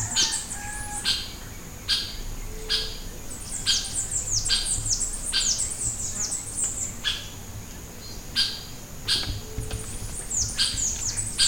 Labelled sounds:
Bananaquit (Coereba flaveola)
- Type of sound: song